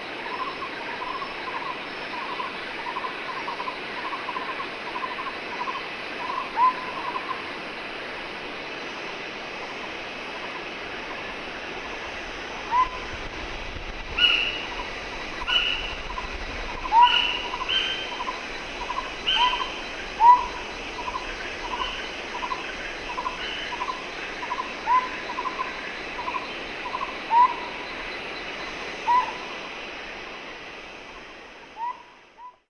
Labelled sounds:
Green-eared Barbet (Psilopogon faiostrictus)
- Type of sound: call